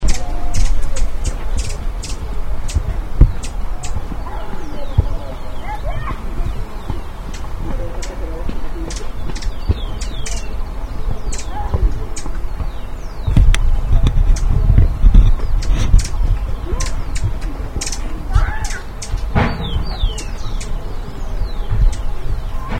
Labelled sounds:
Rufous-tailed Hummingbird (Amazilia tzacatl)
- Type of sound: song
- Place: San Bernardo (Cundinamarca), Colombia
- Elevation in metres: 2500
- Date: 2008-08-03 10:12